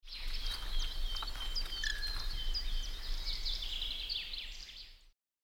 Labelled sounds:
Black Woodpecker (Dryocopus martius)
- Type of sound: call
- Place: Gmina Iłowo-Osada (near Iłowo-Osada), działdowski, warmińsko-mazurskie, Poland
- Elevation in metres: 140
- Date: 2017-04-08 09:00